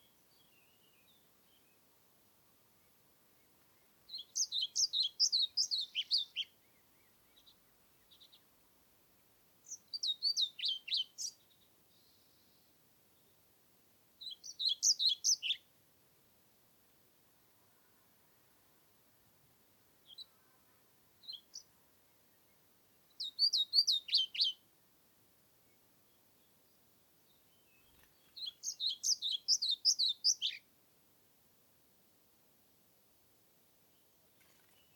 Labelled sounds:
European Pied Flycatcher (Ficedula hypoleuca)
- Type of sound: song